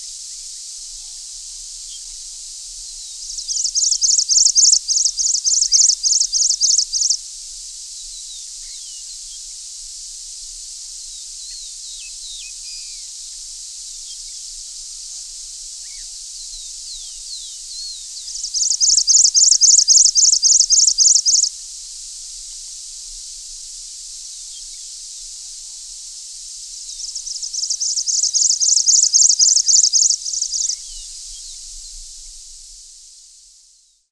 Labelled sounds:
Carbonated Sierra Finch (Porphyrospiza carbonaria)
- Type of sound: song